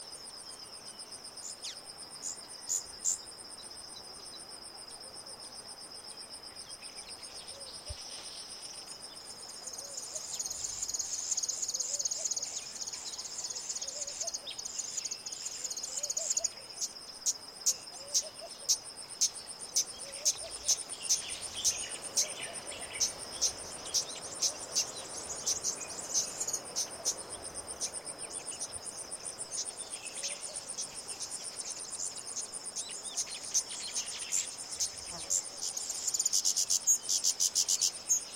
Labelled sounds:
Black-winged Red Bishop (Euplectes hordeaceus)
- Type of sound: song
- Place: Karfiguela, Comoé, Burkina Faso
- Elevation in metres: 280
- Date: 2017-10-21 09:30
- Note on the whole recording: Songs in flight